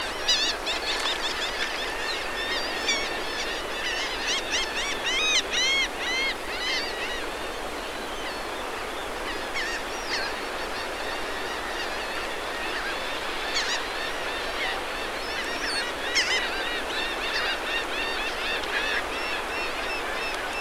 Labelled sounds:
Laughing Gull (Leucophaeus atricilla)
- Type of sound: call
- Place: Boca del Cielo, Chiapas, Mexico
- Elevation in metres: 0
- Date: 2001-03-17 10:30
- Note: ID certainty 100%. (Archiv. tape 123 side B track 41 seq. A)